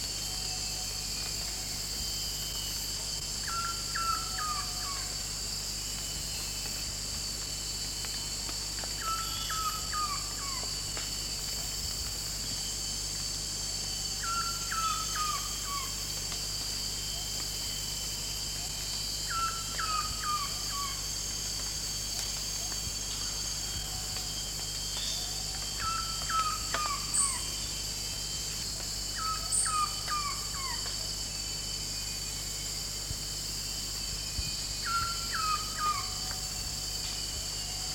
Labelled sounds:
Cinnamon-rumped Trogon (Harpactes orrhophaeus)
- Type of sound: song
- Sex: male
- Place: Pasoh Forest Reserve, Negeri Sembilan, Malaysia
- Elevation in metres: 90
- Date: 1988-04-14 09:10